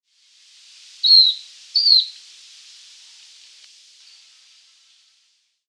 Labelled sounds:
Rufous Casiornis (Casiornis rufus)
- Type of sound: song
- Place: Estancia Santa Elena, Mburucuya, Corrientes, Argentina
- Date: 1989-09-09